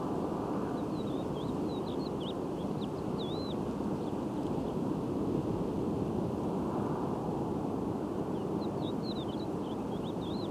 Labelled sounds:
Crested Lark (Galerida cristata)
- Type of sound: flight call, song
- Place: Le Grau du Roi, France
- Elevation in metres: 0
- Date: 2018-03-31 07:00